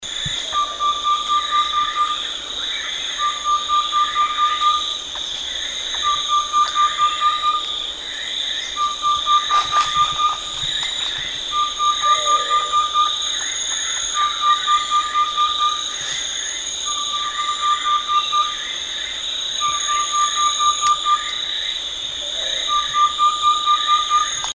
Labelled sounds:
White-spotted Flufftail (Sarothrura pulchra)
- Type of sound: call, song
- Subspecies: zenkeri
- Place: Korup National Park, Cameroon
- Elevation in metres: 100
- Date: 2012-03-30
- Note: singing from the creek bed near the trail, a few low pitched 'chuck...chuck...chuck" calls might be another bird